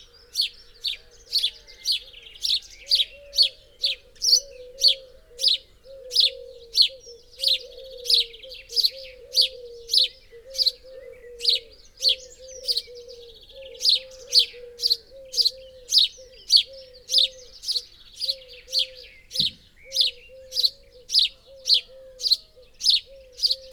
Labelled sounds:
House Sparrow (Passer domesticus)
- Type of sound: call